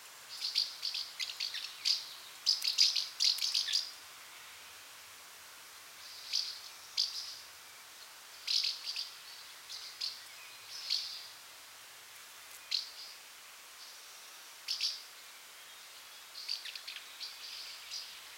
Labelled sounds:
Common House Martin (Delichon urbicum)
- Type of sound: call